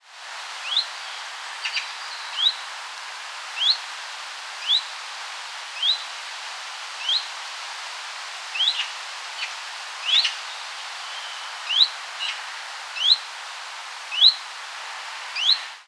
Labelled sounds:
Common Chiffchaff (Phylloscopus collybita)
- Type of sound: alarm call
- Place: Gemeinde Schlins (near Schlins), Feldkirch, Vorarlberg, Austria
- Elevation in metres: 550
- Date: 2021-06-25 13:30